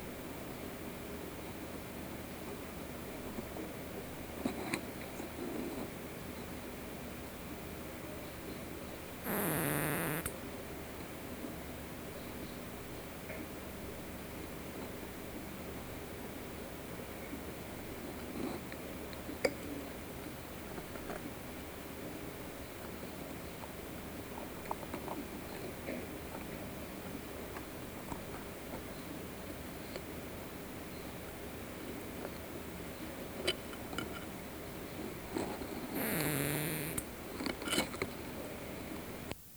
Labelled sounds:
Poecilimon pulcher
- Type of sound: calling song